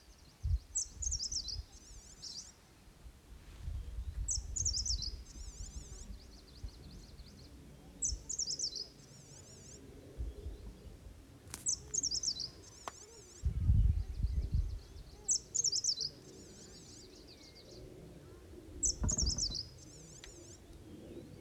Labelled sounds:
Grey-sided Bush Warbler (Cettia brunnifrons)
- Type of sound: song
- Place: Riyueping, Xiling Snow Mountain, Chengdu, Sichuan, China
- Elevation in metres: 3200
- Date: 2022-07-01 9:02